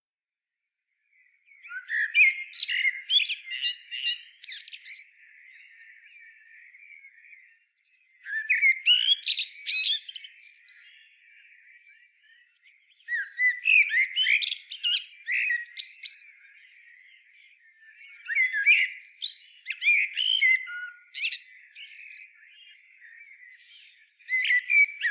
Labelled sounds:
Common Blackbird (Turdus merula)
- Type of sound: song
- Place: Essen-Werden, Ruhrgebiet, Nordrhein-Westfalen, Germany
- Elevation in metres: 90
- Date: 2016-07-03 04:31